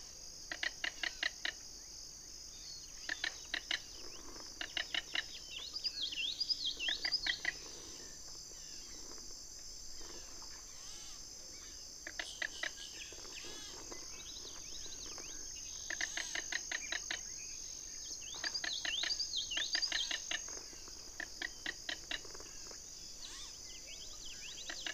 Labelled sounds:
King Rail (Rallus elegans)
- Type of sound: call
- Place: Ochopee, Collier County, Florida, United States
- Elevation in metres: 0
- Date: 2022-02-26 08:20
- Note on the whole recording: tek call